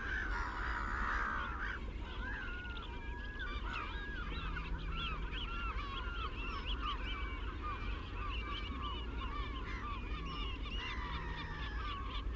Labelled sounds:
Black-headed Gull (Chroicocephalus ridibundus)
- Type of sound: call